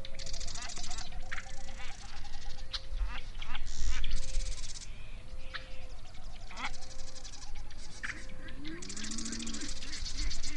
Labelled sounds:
White-faced Ibis (Plegadis chihi)
- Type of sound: alarm call